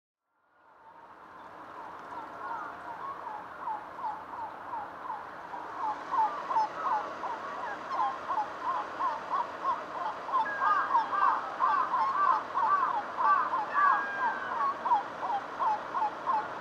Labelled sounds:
Slaty-backed Gull (Larus schistisagus)